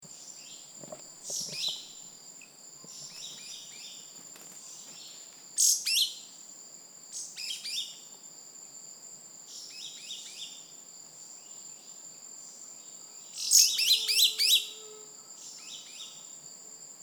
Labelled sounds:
Yellow-green Grosbeak (Caryothraustes canadensis)
- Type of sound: song
- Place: Estação Veracruz, Porto Seguro, BA, Brazil
- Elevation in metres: 70
- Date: 2013-05-15 06:30
- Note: FNJV 30077 - Casa da Floresta